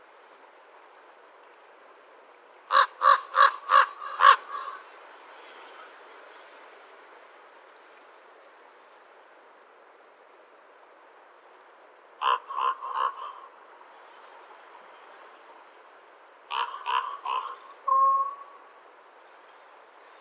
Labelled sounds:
Northern Raven (Corvus corax)
- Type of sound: flight call
- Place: Mjelde, Tromsø, Norway
- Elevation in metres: 55
- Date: 2017-03-19 11:00
- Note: Zoom H5 Telinga Pro-X stereo parabolic handheld